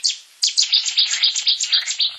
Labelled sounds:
Cetti's Warbler (Cettia cetti)
- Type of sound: song
- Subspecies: orientalis
- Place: Hula Valley Nature Preserve, HaZafon, Israel
- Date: 2011-04-20 10:00
- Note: Closer individual, better recording, filtered for marsh frogs in background